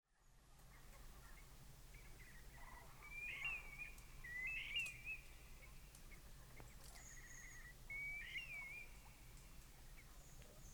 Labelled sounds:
Grey Plover (Pluvialis squatarola)
- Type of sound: call, flight call
- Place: Akcja Siemianowka Bird Ringing Station (near Siemianowka), Podlaskie Voivodeship, Poland
- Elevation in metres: 150
- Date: 2020-10-31 23:00